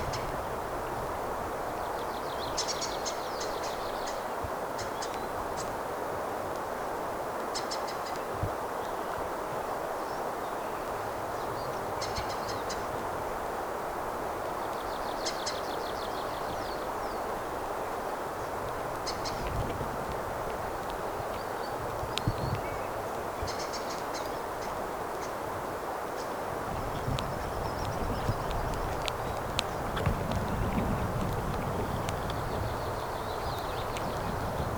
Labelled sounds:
Dusky Thrush (Turdus eunomus)
- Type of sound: call